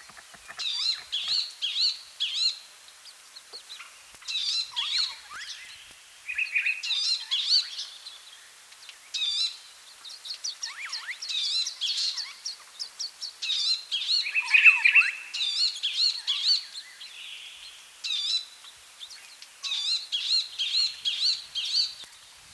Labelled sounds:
Palestine Sunbird (Cinnyris osea)